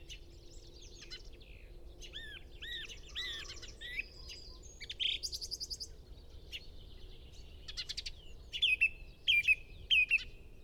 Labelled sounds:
Song Thrush (Turdus philomelos)
- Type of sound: song